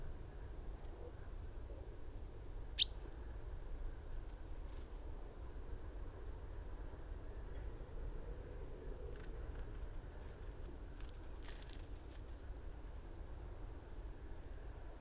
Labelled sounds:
Common Chaffinch (Fringilla coelebs)
- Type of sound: call
- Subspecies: coelebs
- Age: adult
- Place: Ryedale District (near Helperthorpe), North Yorkshire, England, United Kingdom
- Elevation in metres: 80
- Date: 2022-01-26 07:56